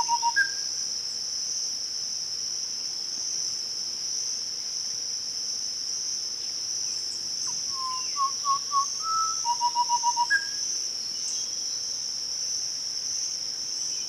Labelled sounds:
Rufous-and-white Wren (Thryophilus rufalbus)
- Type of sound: song